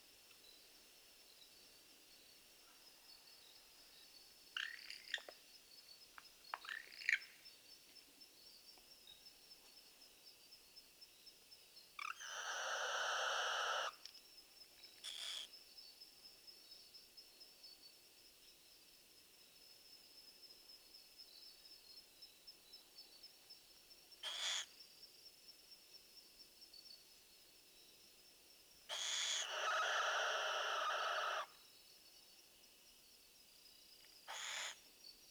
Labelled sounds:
Ashy-faced Owl (Tyto glaucops)